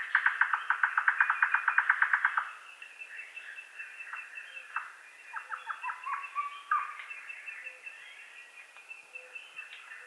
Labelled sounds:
Western Nicator (Nicator chloris)
- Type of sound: song